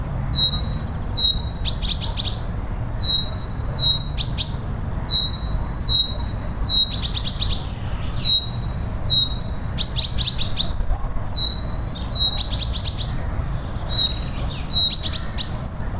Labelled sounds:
Common Chaffinch (Fringilla coelebs)
- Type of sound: alarm call, call
- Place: Municipality of Crveni Krst (near Niš), Nišavski okrug, Serbia
- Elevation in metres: 200
- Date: 2018-05-08 10:30